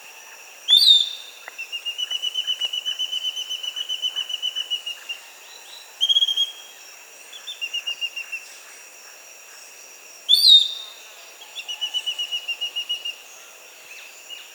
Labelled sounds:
Piratic Flycatcher (Legatus leucophaius)
- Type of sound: call, song
- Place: Mana Dulce, Cundinamarca, Colombia
- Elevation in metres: 380
- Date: 2020-06-12 06:30
- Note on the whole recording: two birds calling, 1 ind. might be a juvenile bird